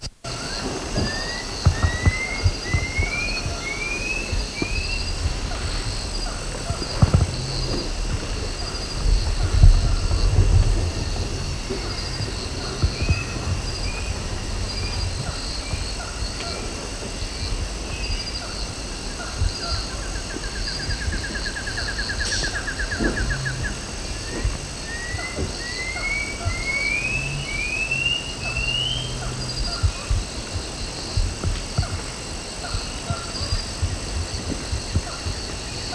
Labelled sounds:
Red-throated Piping Guan (Pipile cujubi)
- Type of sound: song
- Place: Noel Kempff Mercado National Park, Los Fierros, Bolivia
- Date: 2002-10-29 11:30
- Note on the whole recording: Series of songs, This sp. or a hybrid, rather than P. cumanensis. Habitat: Evergreen lowland forest, Roadside, Secondary growth. Ref: NKM02A289